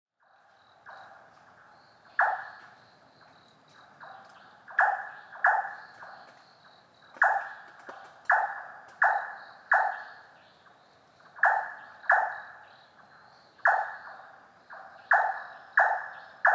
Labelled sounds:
Large-tailed Nightjar (Caprimulgus macrurus)
- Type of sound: song
- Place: Bardiya National Park, Bardiya, Lumbini Province, Nepal
- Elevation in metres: 170
- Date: 2023-02-27 05:30